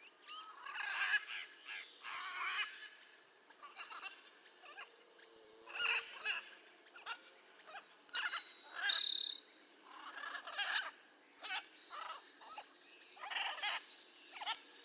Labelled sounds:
Grassland Sparrow (Ammodramus humeralis)
- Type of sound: song